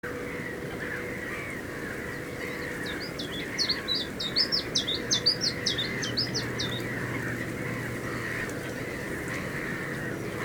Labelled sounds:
Common Chiffchaff (Phylloscopus collybita)
- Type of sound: song
- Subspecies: tristis
- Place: Novocheboksarsk, gorod Novocheboksarsk, Chuvash Republic, Russian Federation
- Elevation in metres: 60
- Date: 2016-04-24 08:30